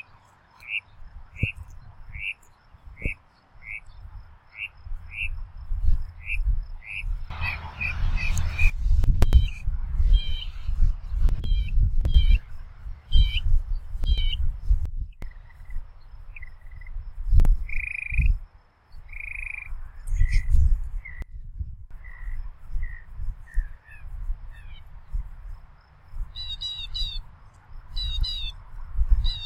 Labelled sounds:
Northern Mockingbird (Mimus polyglottos)
- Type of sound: song